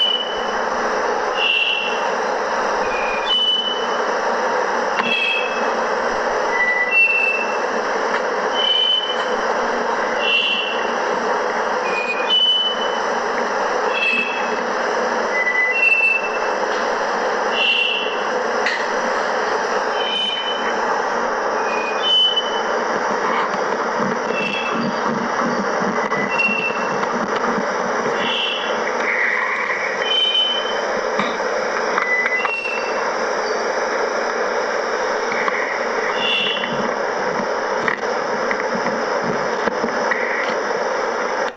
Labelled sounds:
Speckled Nightingale-Thrush (Catharus maculatus)
- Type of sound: song